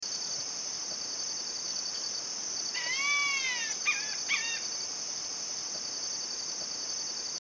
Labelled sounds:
White-tailed Hawk (Geranoaetus albicaudatus)
- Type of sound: song
- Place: Viçosa, Minas Gerais, Brazil
- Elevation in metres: 800
- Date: 2013-04-27 14:30